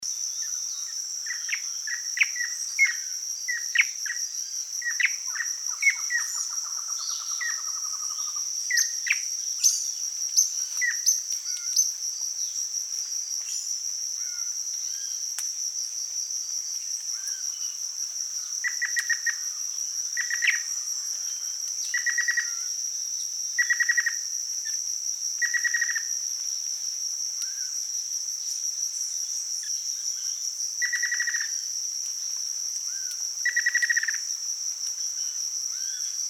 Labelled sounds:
Black-and-white Antbird (Myrmochanes hemileucus)
- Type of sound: call, song
- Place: Isla Yarina, Rio Napo, Loreto, Peru
- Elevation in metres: 80
- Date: 2013-12-26 08:00
- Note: Natural vocalizations by a pair in vine-covered undestory of Cecropia island growth, <2m